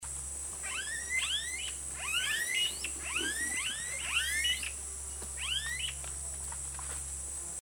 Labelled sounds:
Smooth-billed Ani (Crotophaga ani)
- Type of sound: call, flight call
- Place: Caño Lagunilla - Morelia, Caquetá, Colombia
- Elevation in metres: 240
- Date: 2021-01-11 13:00
- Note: Zona de pastizales